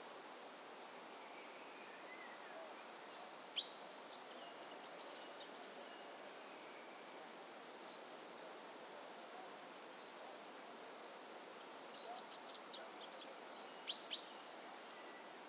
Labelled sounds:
Common Chaffinch (Fringilla coelebs)
- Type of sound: call